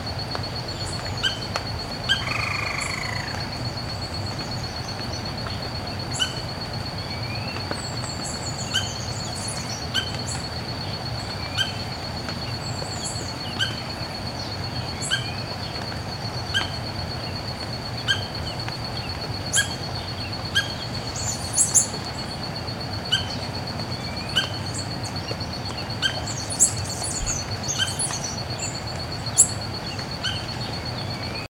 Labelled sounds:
Lineated Woodpecker (Dryocopus lineatus)
- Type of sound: alarm call